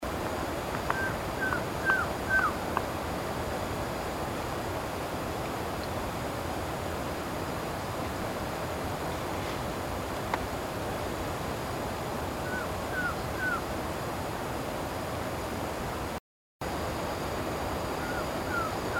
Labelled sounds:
Masked Trogon (Trogon personatus)
- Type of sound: call, song
- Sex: male
- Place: Zamora-Chinchipe: camp on Ventanilla-Christopher Parson trail, Reserva Tapichalaca, Ecuador
- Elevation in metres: 2400
- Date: 2005-09-20 10:30
- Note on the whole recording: Subspecies uncertain. Upper montane forest